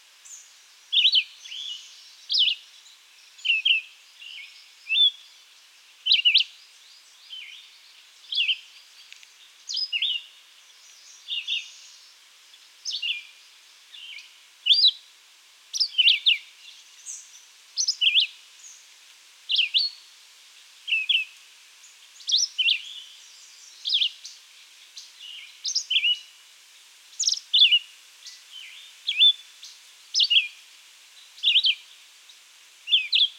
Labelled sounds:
Red-eyed Vireo (Vireo olivaceus)
- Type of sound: song